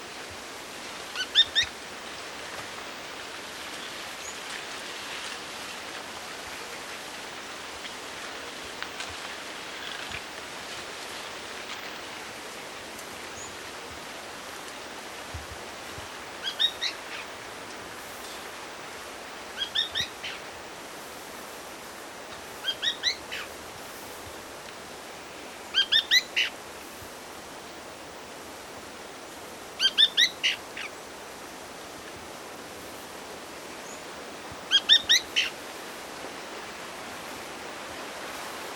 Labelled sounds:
Rufous-breasted Spinetail (Synallaxis erythrothorax)
- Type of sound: song